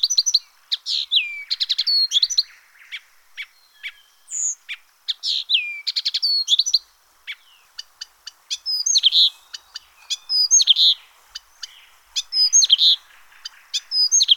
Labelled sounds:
Blyth's Reed Warbler (Acrocephalus dumetorum)